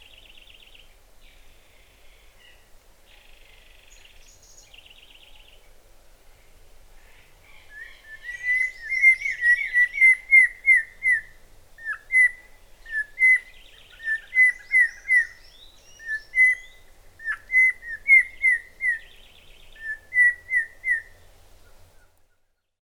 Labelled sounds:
White-browed Antpitta (Hylopezus ochroleucus)
- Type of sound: song